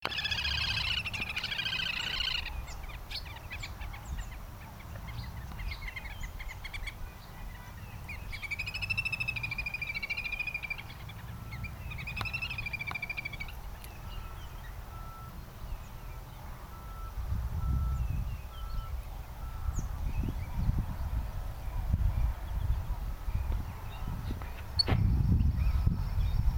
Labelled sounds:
Little Grebe (Tachybaptus ruficollis)
- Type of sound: call
- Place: Seven Dams Conservancy, Bloemfontein, Free State, South Africa
- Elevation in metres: 1400
- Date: 2018-04-07 09:00